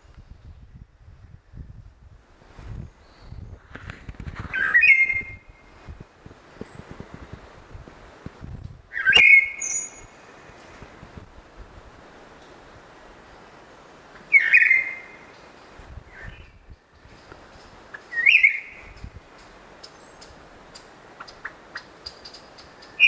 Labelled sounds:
Amami Thrush (Zoothera major)
- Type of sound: song